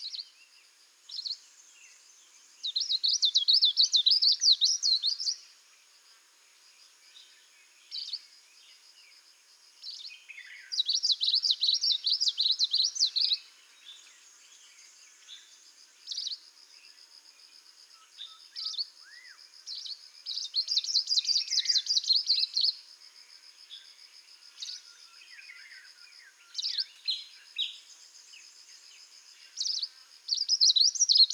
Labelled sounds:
Two-barred Warbler (Phylloscopus plumbeitarsus)